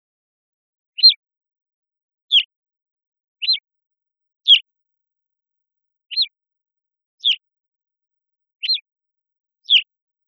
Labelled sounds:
Buffy Pipit (Anthus vaalensis)
- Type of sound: song
- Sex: male
- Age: adult
- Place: City of Johannesburg Metropolitan Municipality (near Northern Farm), City of Johannesburg Metropolitan Municipality, Gauteng, South Africa
- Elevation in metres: 1300
- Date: 2020-07-14 07:00